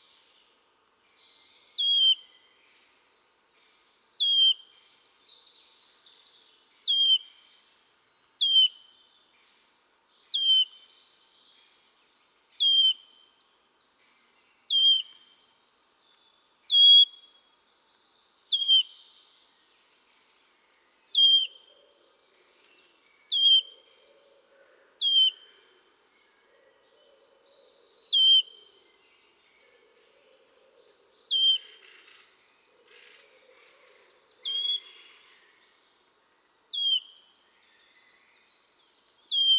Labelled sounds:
Wood Warbler (Phylloscopus sibilatrix)
- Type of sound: alarm call